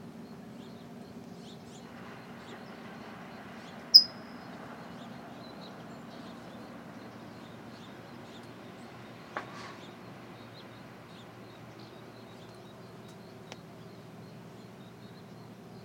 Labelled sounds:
California Towhee (Melozone crissalis)
- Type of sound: call
- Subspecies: senicula
- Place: Rancho Palos Verdes, Los Angeles County, California, United States
- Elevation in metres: 260
- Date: 2017-09-13 08:00